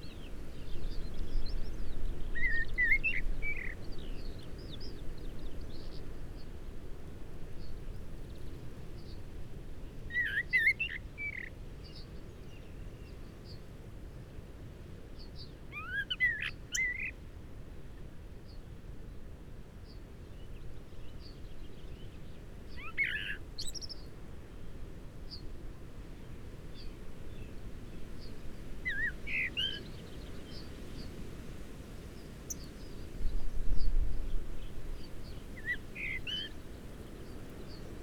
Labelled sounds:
Common Blackbird (Turdus merula)
- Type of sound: song